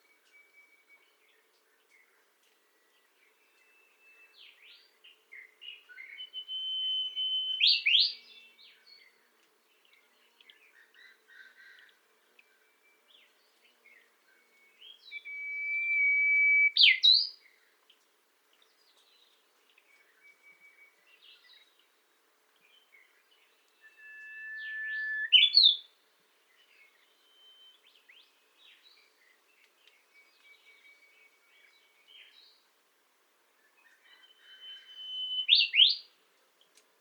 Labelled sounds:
Brown-flanked Bush Warbler (Horornis fortipes)
- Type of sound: song